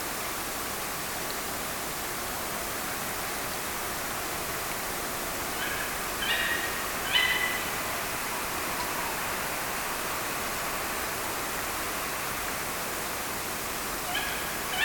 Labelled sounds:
Tawny Owl (Strix aluco)
- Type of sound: call